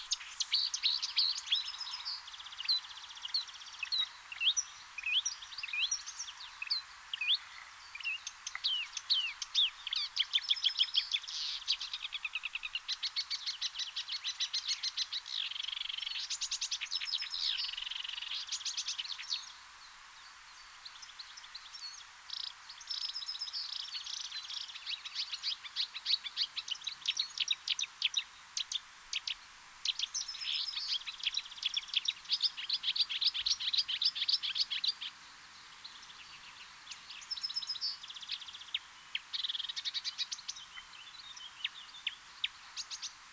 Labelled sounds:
Marsh Warbler (Acrocephalus palustris)
- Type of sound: song